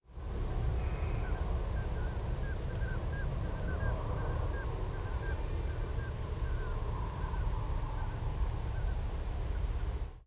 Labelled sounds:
Common Scoter (Melanitta nigra)
- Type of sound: flight call, nocturnal flight call
- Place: Knockabbey, Louth, County Louth, Ireland
- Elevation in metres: 40
- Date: 2022-04-16 23:00